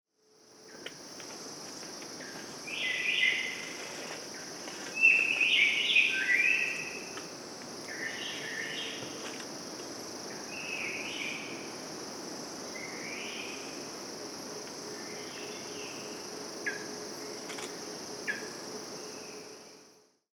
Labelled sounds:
Black-capped Lory (Lorius lory)
- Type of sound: call
- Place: Kota Waisai, Kabupaten Raja Ampat, Papua Barat, Indonesia
- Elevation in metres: 30
- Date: 2019-08-27 07:00